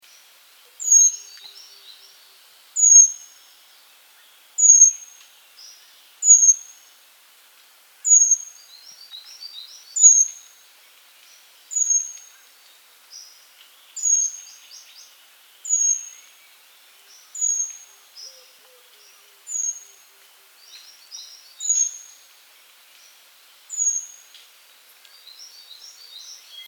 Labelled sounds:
Usambara Double-collared Sunbird (Cinnyris usambaricus)
- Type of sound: call
- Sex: male
- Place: Mazumbai Forest Reserve, Tanga, Tanzania
- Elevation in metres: 1700
- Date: 2017-10-22 17:39